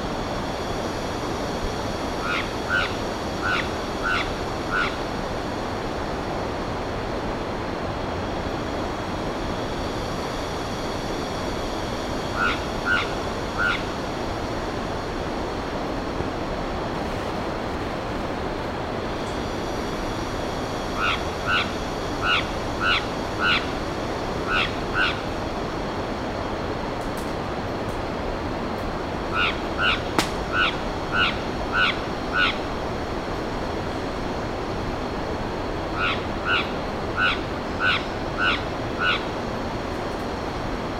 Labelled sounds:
Violet Crow (Corvus violaceus)
- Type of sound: song